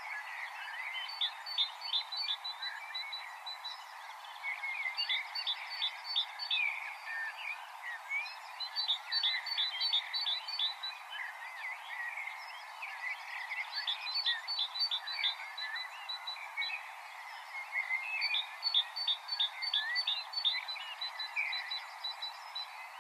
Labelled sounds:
Great Tit (Parus major)
- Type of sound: song